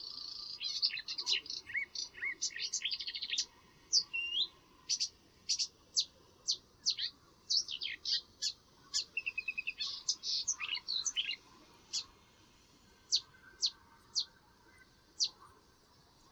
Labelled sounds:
Marsh Warbler (Acrocephalus palustris)
- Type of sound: song